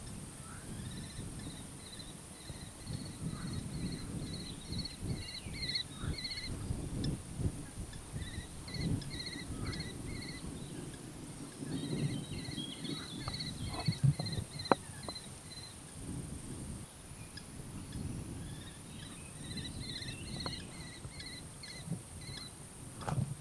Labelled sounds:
Common Kestrel (Falco tinnunculus)
- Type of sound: alarm call
- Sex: male
- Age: adult
- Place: Arrondissement de Château-Gontier (near Azé), Mayenne, Pays de la Loire, France
- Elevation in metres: 60
- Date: 2021-06-24 17:00